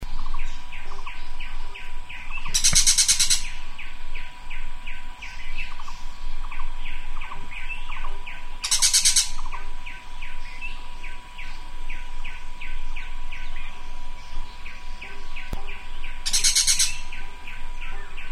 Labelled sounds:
Chestnut-winged Cuckoo (Clamator coromandus)
- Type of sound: alarm notes
- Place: Tea estate near Kaziranga National Park, India
- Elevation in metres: 100
- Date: 2011-04-14 06:00